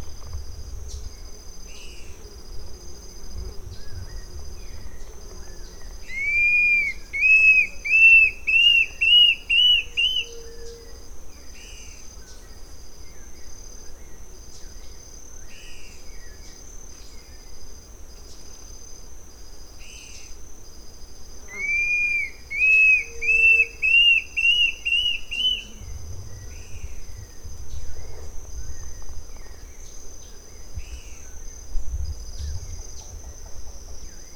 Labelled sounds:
Tufted Antshrike (Mackenziaena severa)
- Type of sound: song